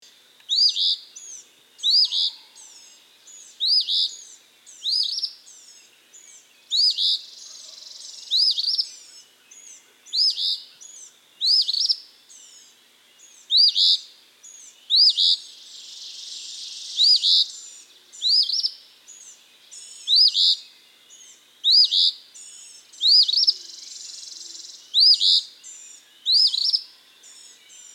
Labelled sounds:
Eastern Phoebe (Sayornis phoebe)
- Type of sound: song
- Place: Wild River State Park, Chisago County, Minnesota, United States
- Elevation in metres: 260
- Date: 2014-05-11 05:20
- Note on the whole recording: Singing from trees in campground. Recorded with Sony PCM-M10 and parabolic reflector. Light filtering of lower frequencies